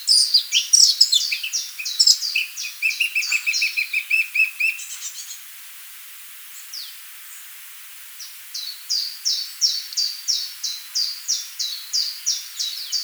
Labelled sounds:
Eurasian Blackcap (Sylvia atricapilla)